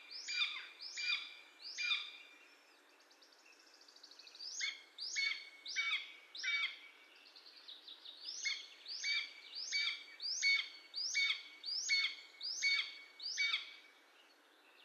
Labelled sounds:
Common Buzzard (Buteo buteo)
- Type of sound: call